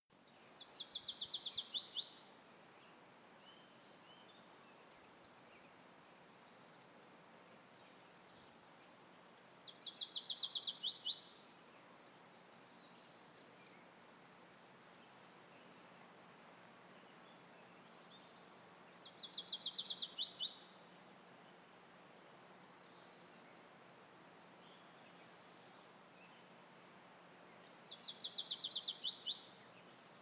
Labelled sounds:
MacGillivray's Warbler (Geothlypis tolmiei)
- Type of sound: song
- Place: Williams Lake River Valley, Williams Lake, Cariboo, British Columbia, Canada
- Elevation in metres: 500
- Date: 2016-06-18 09:30